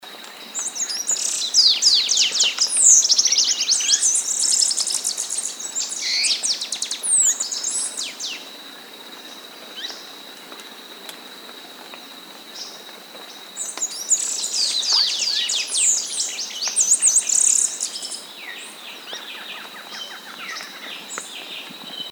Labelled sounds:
Tricolored Brushfinch (Atlapetes tricolor)
- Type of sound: cascades
- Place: Villa Rica area, Pasco, Peru
- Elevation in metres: 1870
- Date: 2008-05-06 06:45
- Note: From at least two birds